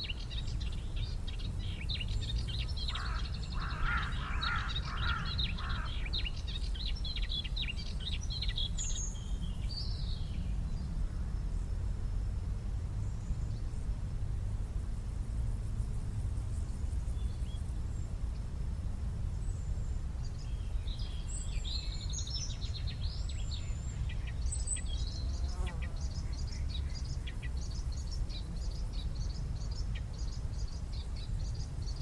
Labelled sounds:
Melodious Warbler (Hippolais polyglotta)
- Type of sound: Various songs types